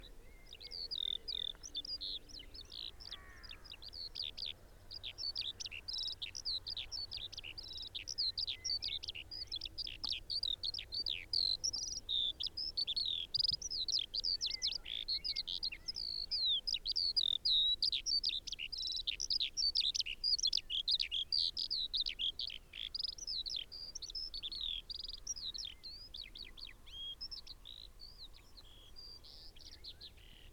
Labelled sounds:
Eurasian Skylark (Alauda arvensis)
- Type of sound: song
- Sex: male
- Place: Ryedale District (near West Heslerton), North Yorkshire, England, United Kingdom
- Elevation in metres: 120
- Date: 2015-06-15 07:13